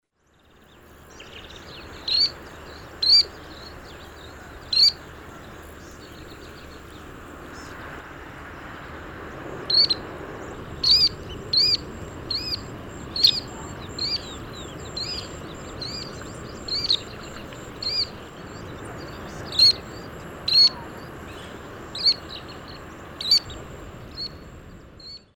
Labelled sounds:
Least Sandpiper (Calidris minutilla)
- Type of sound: take-off and flight calls
- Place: Manabí: Pedernales, Ecuador
- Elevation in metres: 30